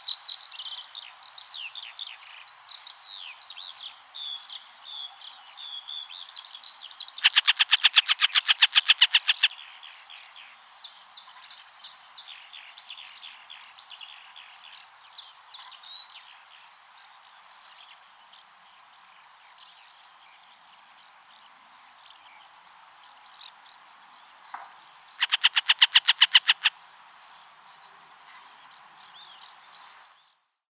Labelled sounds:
Montagu's Harrier (Circus pygargus)
- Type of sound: alarm call